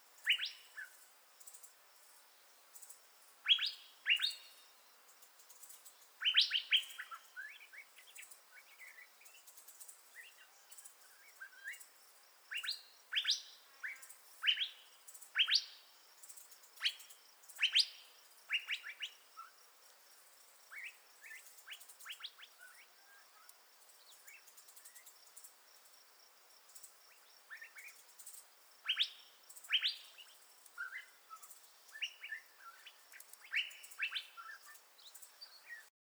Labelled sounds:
Curve-billed Thrasher (Toxostoma curvirostre)